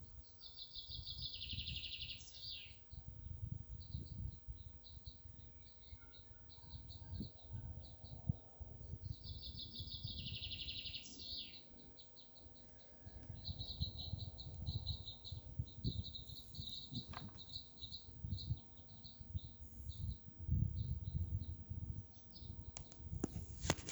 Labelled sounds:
Red Crossbill (Loxia curvirostra)